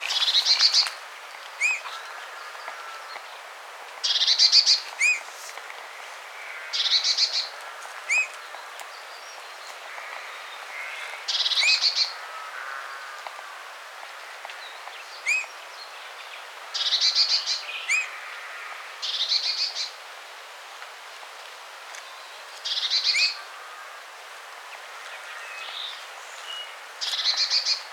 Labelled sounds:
Eurasian Blue Tit (Cyanistes caeruleus)
- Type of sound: call
- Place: New Inn (near Glascoed), Monmouthshire, Wales, United Kingdom
- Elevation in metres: 150
- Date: 2013-04-05 02:30
- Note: The Recording only has some slight compression on it and also a hi-pass filter to cut off some wind/lake sounds. Both Birds where about 4 meters away from my at eye level. Location was Llandegfedd Reservoir. Nice big lake with great variety of Birds. Behaviour of birds though didn't quite see the Blue Tit making the noise but I know from experience that this is a very typical Blue Tit call. The Bullfinch Call can be clearly identified purely by it's tonality and timbre of voice. They were not that fair from a Bird feeder so typical behaviour around food and waiting for me to go away